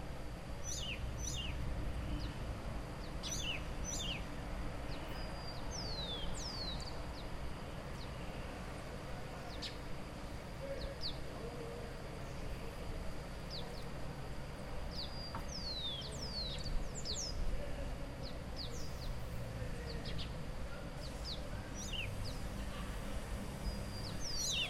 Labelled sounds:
Great Thrush (Turdus fuscater)